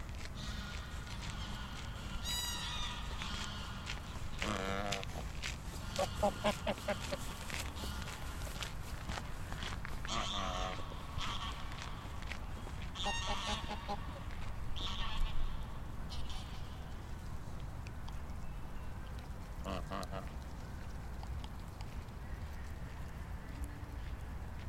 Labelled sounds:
Greylag Goose (Anser anser)
- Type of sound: call